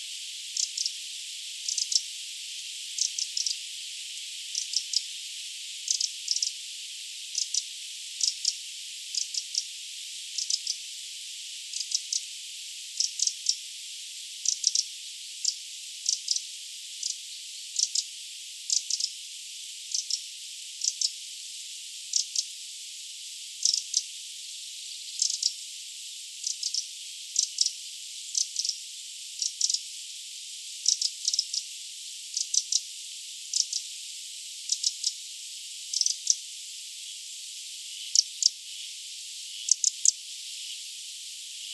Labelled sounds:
Eurasian Wren (Troglodytes troglodytes)
- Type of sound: alarm call